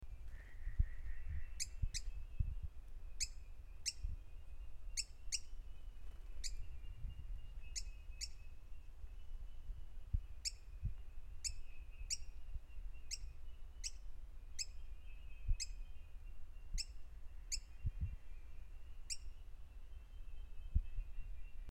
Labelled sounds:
White-lored Warbler (Myiothlypis conspicillata)
- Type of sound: call
- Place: Sierra Nevada de Santa Marta, Magdalena, Colombia
- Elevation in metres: 2200
- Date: 2008-01-31 18:05
- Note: Closeby